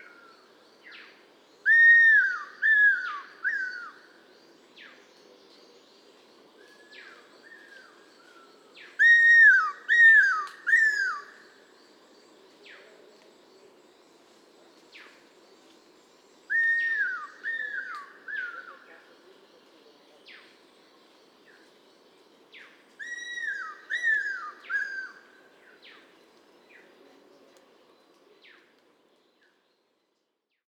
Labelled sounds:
Cuckoo Roller (Leptosomus discolor)
- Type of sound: song